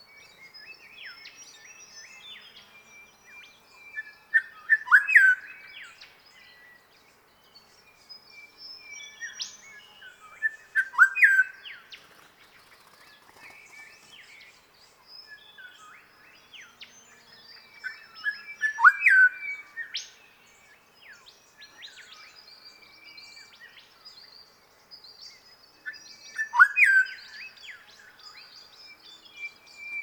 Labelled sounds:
Grey Shrikethrush (Colluricincla harmonica)
- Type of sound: call